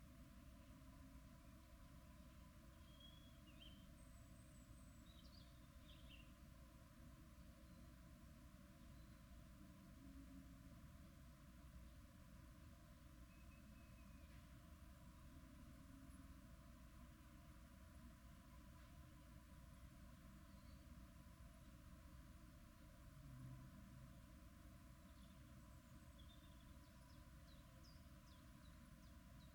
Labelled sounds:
Song Thrush (Turdus philomelos)